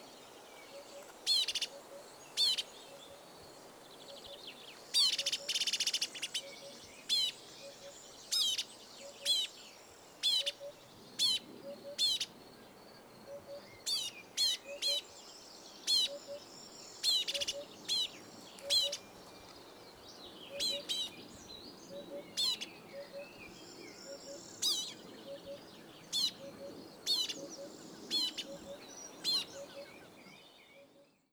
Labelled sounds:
Rock Sparrow (Petronia petronia)
- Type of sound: alarm call